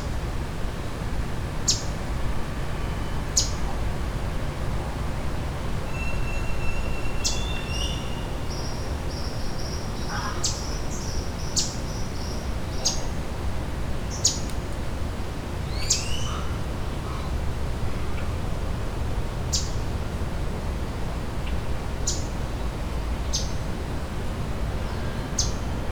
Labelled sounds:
American Yellow Warbler (Setophaga aestiva)
- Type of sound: call